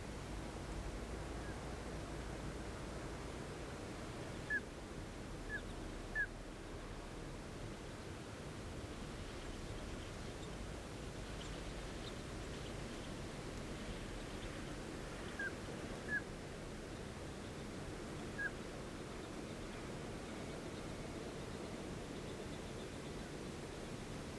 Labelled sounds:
Common Scoter (Melanitta nigra)
- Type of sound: flight call
- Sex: male
- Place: Northrepps, Norfolk, England, United Kingdom
- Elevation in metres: 50
- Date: 2021-08-25 23:30